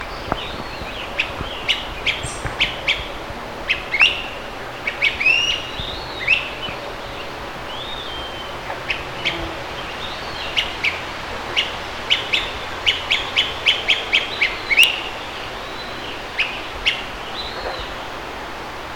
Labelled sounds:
Great Crested Flycatcher (Myiarchus crinitus)
- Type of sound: song?
- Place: Michigan, Vestaburg, United States
- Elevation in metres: 260
- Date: 2007-07-07